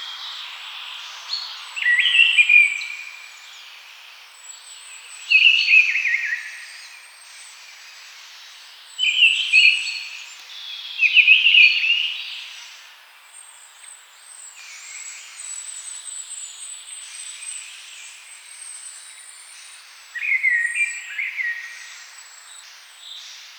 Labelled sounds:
Mistle Thrush (Turdus viscivorus)
- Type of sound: song